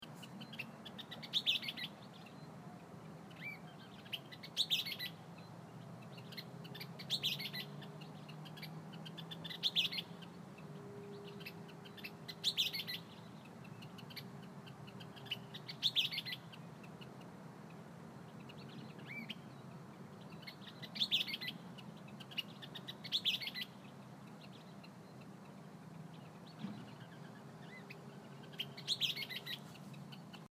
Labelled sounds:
Western Kingbird (Tyrannus verticalis)
- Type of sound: song
- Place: Yuma East Wetlands, Yuma, Arizona, United States
- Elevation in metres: 40
- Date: 2016-05-09 05:00
- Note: Typical dawn song from about 10' away in a tree on the edge of a parking lot